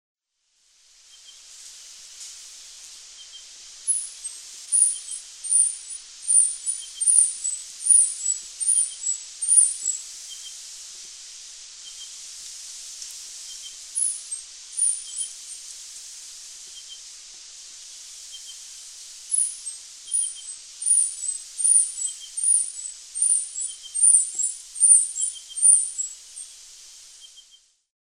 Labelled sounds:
Olive-striped Flycatcher (Mionectes olivaceus)
- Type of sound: song
- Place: Caripe area, Monagas, Venezuela
- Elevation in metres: 900
- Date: 1994-05-28
- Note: ID certainty 95%. (Archiv. tape 9 side A track 38 seq. A)